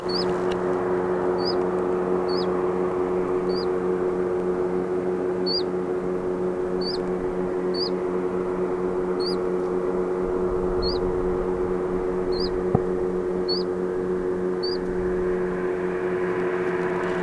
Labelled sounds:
Common Chiffchaff (Phylloscopus collybita)
- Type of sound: call
- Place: Portllic, Länkäran, Azerbaijan
- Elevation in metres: -30
- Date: 2015-01-18 10:00